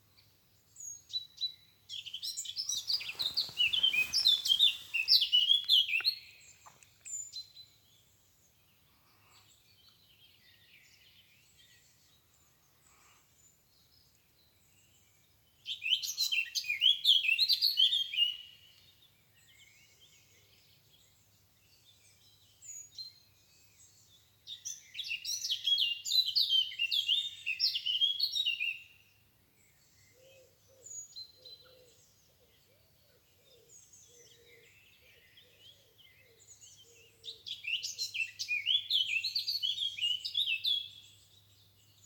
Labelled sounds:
Eurasian Blackcap (Sylvia atricapilla)
- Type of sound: dawn song
- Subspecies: atricapilla
- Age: adult
- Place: Svinninge, Österåker Municipality, Stockholms län, Sweden
- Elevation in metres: 30
- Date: 2023-06-25 04:50